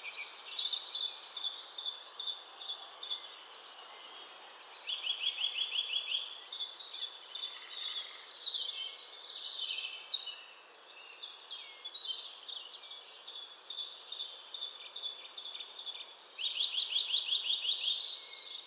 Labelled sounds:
Great Tit (Parus major)
- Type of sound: song